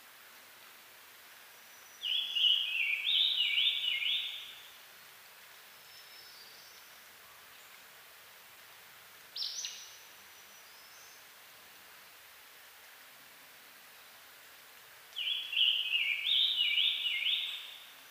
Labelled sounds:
Scarlet Tanager (Piranga olivacea)